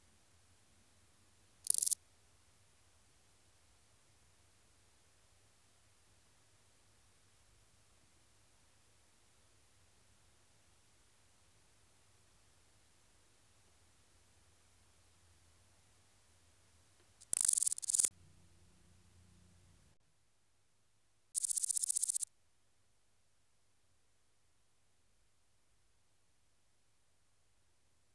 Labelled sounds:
Woodland Grasshopper (Omocestus rufipes)
- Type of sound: calling song